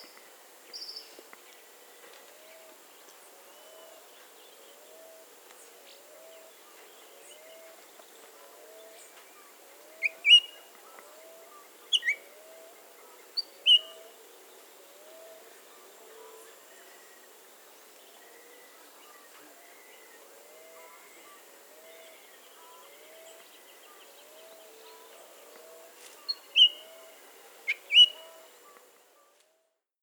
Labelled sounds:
Yellow Oriole (Icterus nigrogularis)
- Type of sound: call